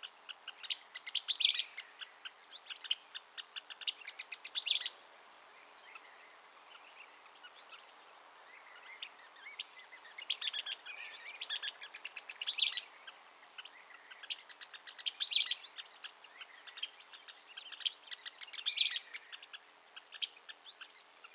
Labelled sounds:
Western Kingbird (Tyrannus verticalis)
- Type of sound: dawn song